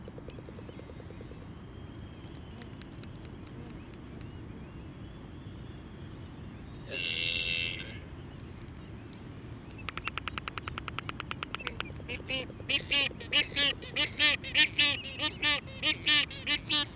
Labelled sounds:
Black-footed Albatross (Phoebastria nigripes)
- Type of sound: call
- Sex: female, male
- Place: Sand Island, Midway Atoll, United States
- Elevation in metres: 0
- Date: 1997-12-25
- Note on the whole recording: Black-footed albatross soundscape ... unfiltered ... parabolic ... two pair of black-footed dancing